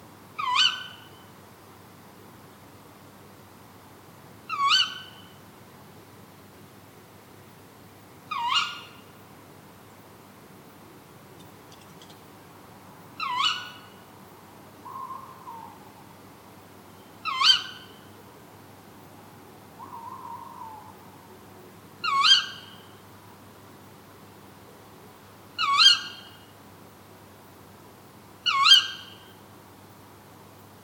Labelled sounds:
Tawny Owl (Strix aluco)
- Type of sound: call
- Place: Kalmthout, Antwerpen, Vlaanderen, Belgium
- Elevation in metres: 20
- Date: 2020-09-18 08:00